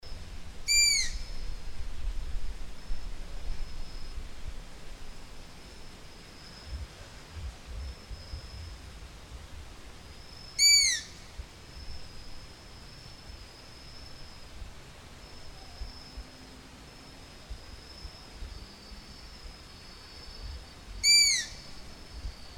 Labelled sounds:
Striped Owl (Asio clamator)
- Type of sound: call
- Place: Heredia, Heredia, Heredia Province, Costa Rica
- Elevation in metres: 1100
- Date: 2014-03-13 07:00